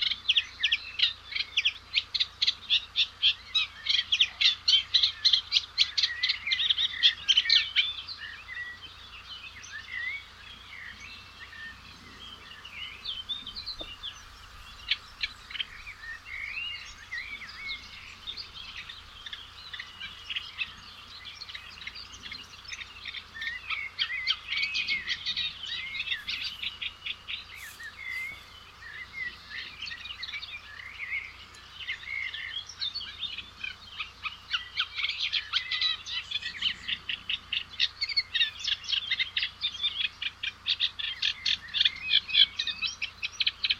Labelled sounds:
Eurasian Reed Warbler (Acrocephalus scirpaceus)
- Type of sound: song